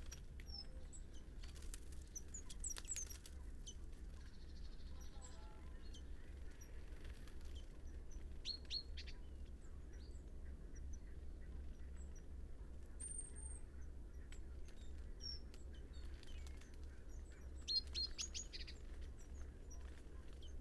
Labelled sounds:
Great Tit (Parus major)
- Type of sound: call